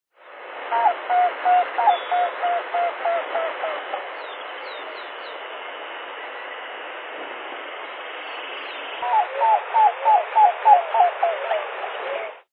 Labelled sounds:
Dark-billed Cuckoo (Coccyzus melacoryphus)
- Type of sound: song
- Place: Gualeguaychu, Entre Rios, Argentina
- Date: 2003-01-25